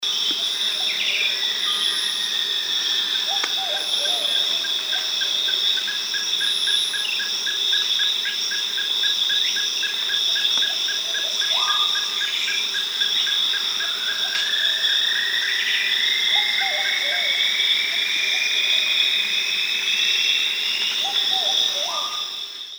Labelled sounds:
Slender-footed Tyrannulet (Zimmerius gracilipes)
- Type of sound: call, song
- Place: Reserva Extrativista Alto Juruá. Pedra Pintada, Brazil
- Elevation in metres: 240
- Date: 1999-09-16 06:55
- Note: terra firme forest - song and faint "uit" call